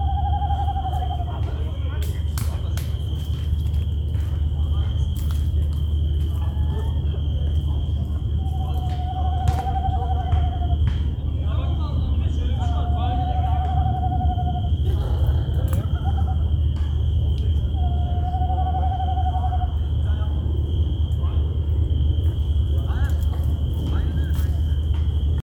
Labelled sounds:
Tawny Owl (Strix aluco)